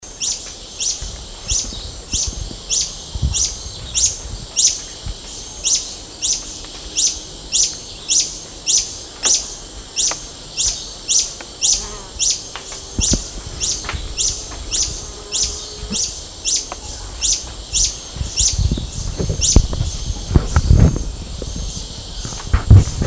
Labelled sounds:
Long-billed Hermit (Phaethornis longirostris)
- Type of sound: song
- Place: La Selva Biological Station, Sarapiqui, Heredia, Costa Rica
- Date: 2010-05-27 9:22